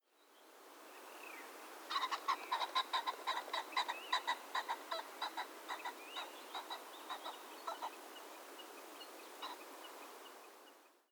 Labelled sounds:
Common Pheasant (Phasianus colchicus)
- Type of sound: flight call
- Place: Tychy, Tychy, śląskie, Poland
- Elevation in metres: 240
- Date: 2020-03-28 18:00